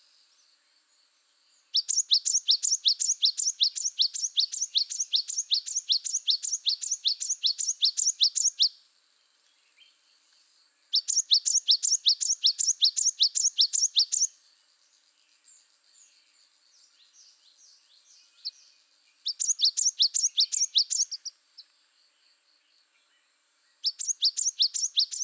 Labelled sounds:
Japanese Tit (Parus minor)
- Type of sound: song